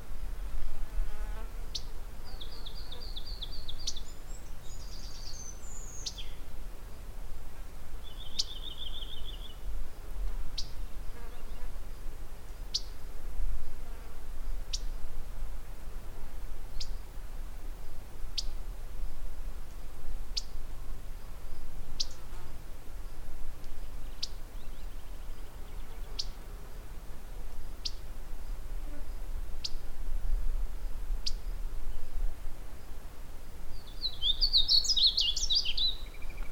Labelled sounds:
Painted Bunting (Passerina ciris)